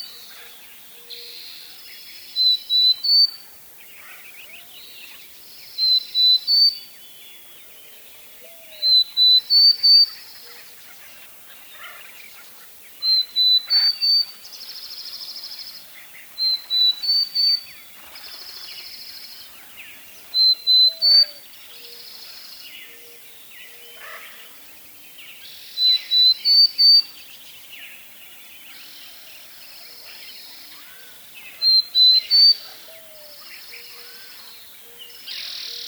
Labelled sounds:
Mountain Chickadee (Poecile gambeli)
- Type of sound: song